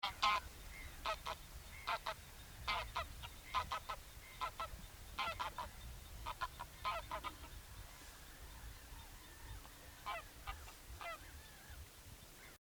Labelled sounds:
Greylag Goose (Anser anser)
- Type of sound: call
- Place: Siikajoki, Sääri, Finland
- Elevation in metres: 0
- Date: 2011-07-17
- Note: A small flock flying over